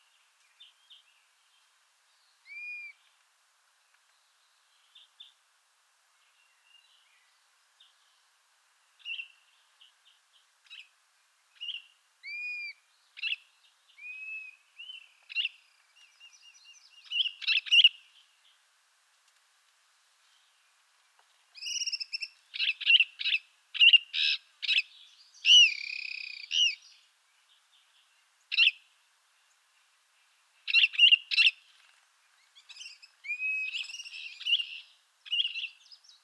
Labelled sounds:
Dusky-capped Flycatcher (Myiarchus tuberculifer)
- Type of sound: call